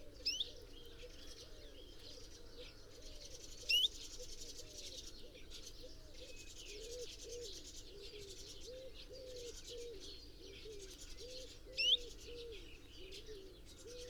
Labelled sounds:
Common Chiffchaff (Phylloscopus collybita)
- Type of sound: call